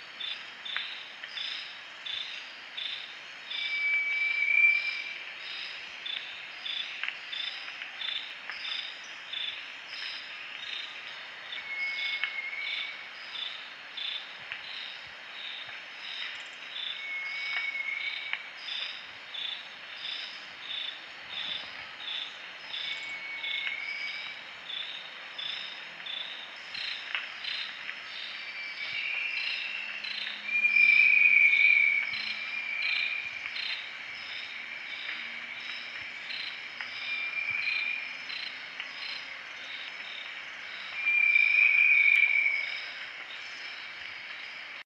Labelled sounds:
Little Tinamou (Crypturellus soui)
- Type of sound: call